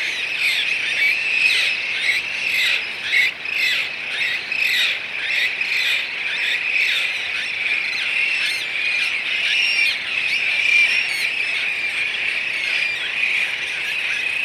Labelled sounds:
Cassin's Auklet (Ptychoramphus aleuticus)
- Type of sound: song